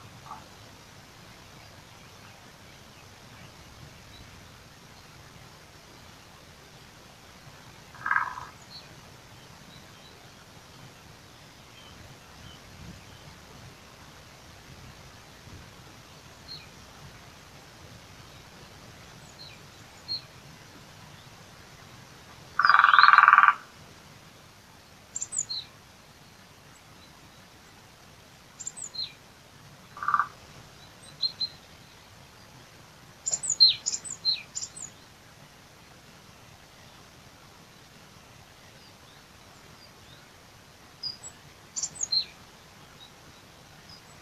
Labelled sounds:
Lesser Spotted Woodpecker (Dryobates minor)